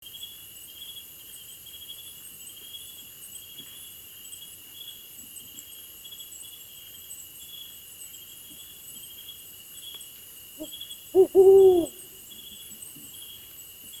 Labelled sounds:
Brown Wood Owl (Strix leptogrammica)
- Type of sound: call
- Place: Sancordem VP (near Aglote), South Goa, Goa, India
- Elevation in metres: 70
- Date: 2011-05-10 19:30